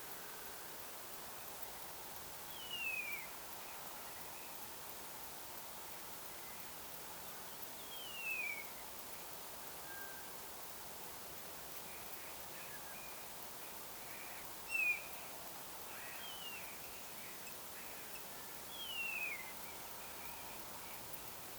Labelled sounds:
Common Starling (Sturnus vulgaris)